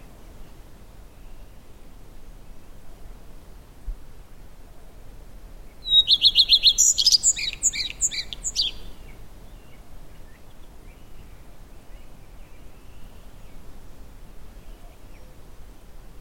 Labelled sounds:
Common Redstart (Phoenicurus phoenicurus)
- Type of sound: song